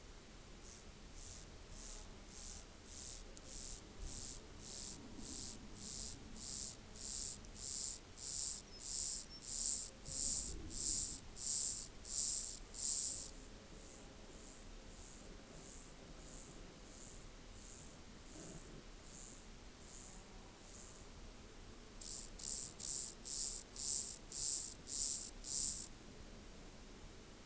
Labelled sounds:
Mottled Grasshopper (Myrmeleotettix maculatus)
- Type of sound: calling song
- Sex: male
- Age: adult
- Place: Bretagne, Crozon, S. Tromel, France
- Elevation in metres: 60
- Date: 1992-07-26 12:30
- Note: Cirlgors in achtergrond, social: m